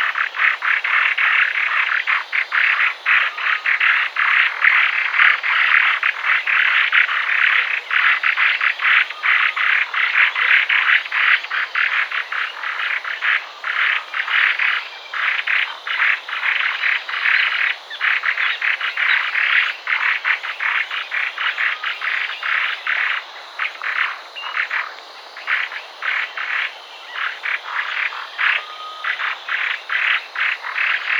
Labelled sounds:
Chestnut-crowned Laughingthrush (Trochalopteron erythrocephalum)
- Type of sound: call